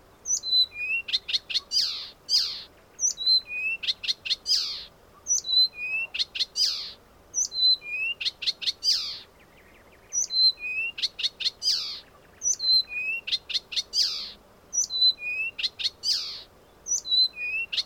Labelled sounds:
Blyth's Reed Warbler (Acrocephalus dumetorum)
- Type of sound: song